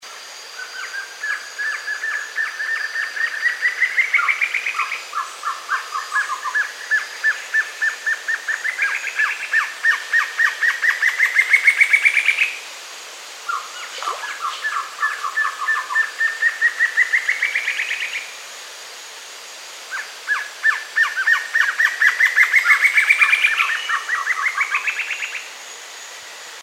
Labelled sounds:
Black-crested Antshrike (Sakesphorus canadensis)
- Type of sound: song
- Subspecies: loretoyacuensis
- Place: Ilha Anavilhanas, west of Manaus, Brazil
- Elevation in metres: 20
- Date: 2006-01-26 09:00
- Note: Pair singing together. Understory of igapó forest on an island